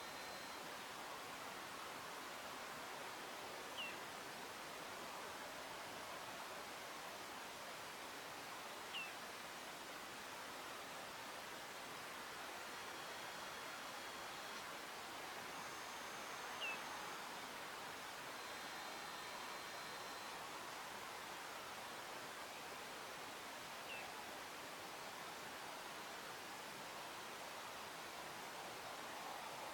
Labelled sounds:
Ruddy Turnstone (Arenaria interpres)
- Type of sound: nocturnal flight call
- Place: Great Britain (near Wallington), Greater London, England, United Kingdom
- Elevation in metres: 80
- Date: 2020-09-15 00:45